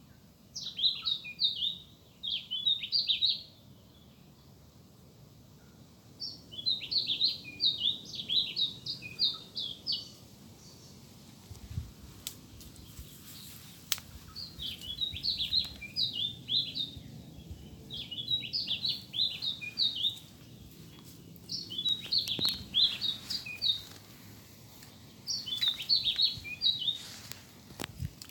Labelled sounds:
Lemon-bellied Flyrobin (Microeca flavigaster)
- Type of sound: song